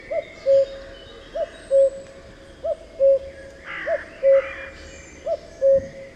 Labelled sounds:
Common Cuckoo (Cuculus canorus)
- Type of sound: song
- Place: Raizeux, Yvelines, Île-de-France, France
- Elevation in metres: 130
- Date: 2020-06-04 13:30